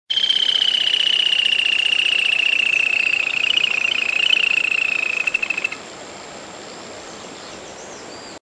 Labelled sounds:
Russet-crowned Crake (Rufirallus viridis)
- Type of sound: song
- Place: Comandatuba Island, Una, Bahia, Brazil
- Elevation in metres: 0
- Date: 2011-01-26
- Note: Several couples lives in this island